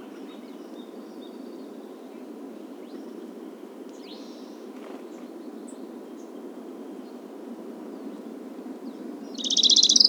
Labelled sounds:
Orange-crowned Warbler (Leiothlypis celata)
- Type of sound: song